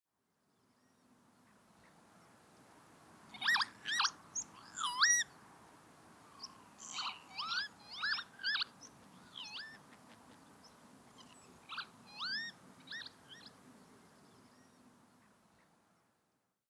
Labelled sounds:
Northern Lapwing (Vanellus vanellus)
- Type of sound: song
- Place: Babberich, Zevenaar, Gelderland, Netherlands
- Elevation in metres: 10
- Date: 2017-04-02 11:01